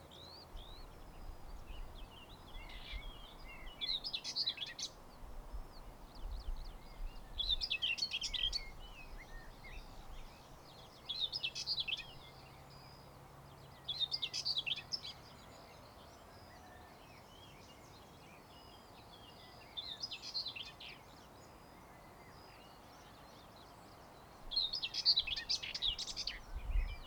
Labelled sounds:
Common Whitethroat (Curruca communis)
- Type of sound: song
- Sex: male
- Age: adult
- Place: Hérouville-Saint-Clair, Calvados, Normandie, France
- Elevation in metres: 50
- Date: 2020-05-02 07:30